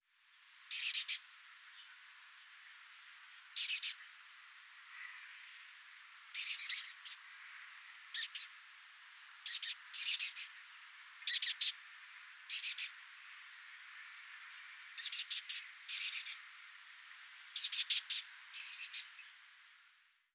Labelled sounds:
Lesser Kestrel (Falco naumanni)
- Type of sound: alarm call
- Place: Tierra de Campos (near Mazariegos), Palencia, Castilla y León, Spain
- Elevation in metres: 750
- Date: 2023-09-17 12:50